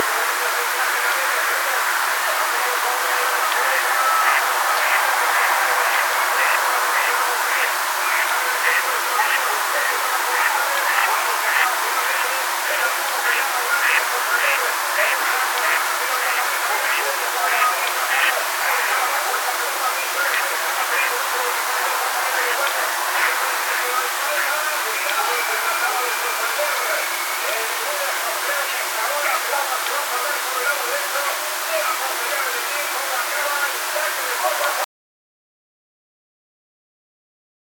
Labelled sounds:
Mallard (Anas platyrhynchos)
- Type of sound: nocturnal flight call
- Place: Solsonès (near Solsona), Lleida, Catalunya, Spain
- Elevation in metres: 700
- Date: 2021-02-23 22:00